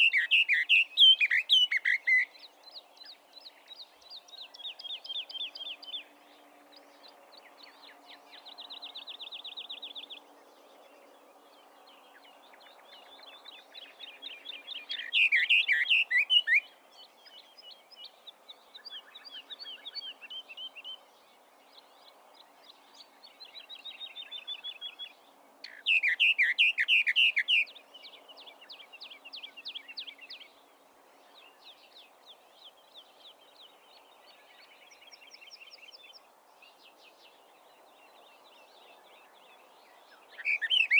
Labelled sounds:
Western Orphean Warbler (Curruca hortensis)
- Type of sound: song